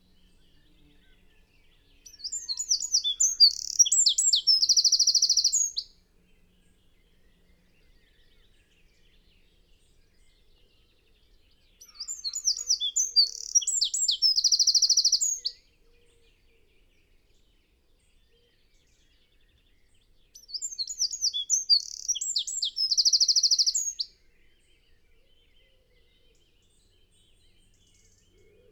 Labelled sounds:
Eurasian Wren (Troglodytes troglodytes)
- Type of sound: song